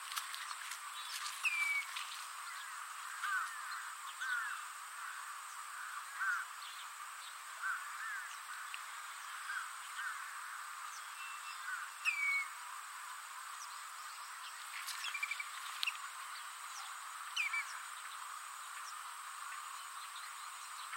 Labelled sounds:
Common Redshank (Tringa totanus)
- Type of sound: call
- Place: Kin, Okinawa, Japan
- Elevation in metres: 10
- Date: 2014-08-30 09:00